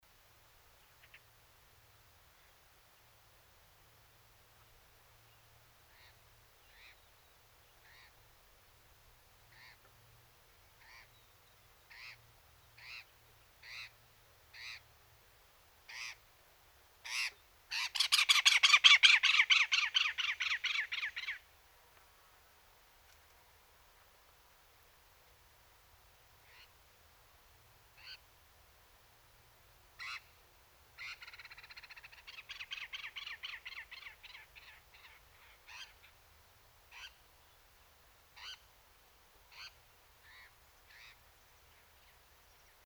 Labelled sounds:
Great Spotted Cuckoo (Clamator glandarius)
- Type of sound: flight call
- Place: Alto Guadalquivir (near Villafranca de Córdoba), Córdoba, Andalucía, Spain
- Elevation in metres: 170
- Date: 2018-03-22